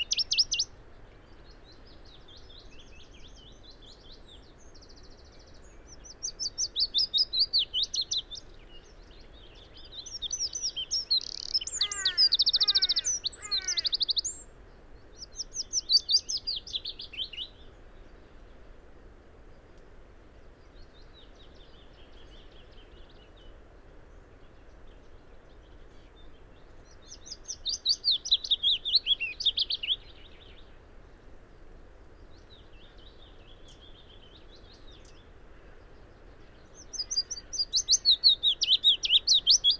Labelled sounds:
Willow Warbler (Phylloscopus trochilus)
- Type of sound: song